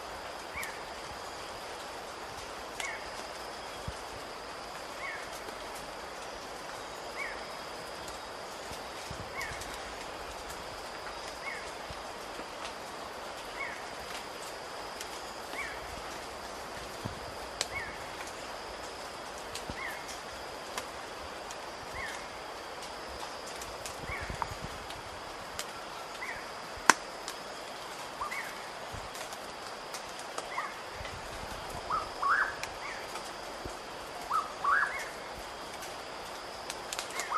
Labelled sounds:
Pauraque (Nyctidromus albicollis)
- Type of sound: song